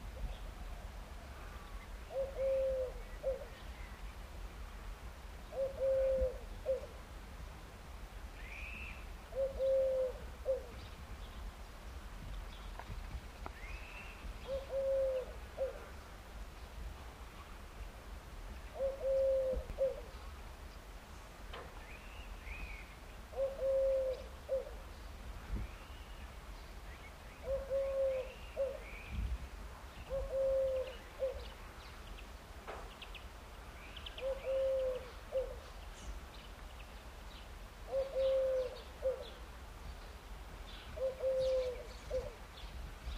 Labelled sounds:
Eurasian Collared Dove (Streptopelia decaocto)
- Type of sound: call